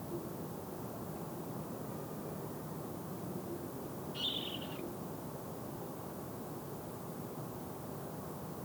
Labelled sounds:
Water Rail (Rallus aquaticus)
- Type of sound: flight call, nocturnal flight call
- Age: adult
- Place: Ida Gerhard, Netherlands
- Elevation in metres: 10
- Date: 2022-05-03 22:48
- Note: shrieeeh-call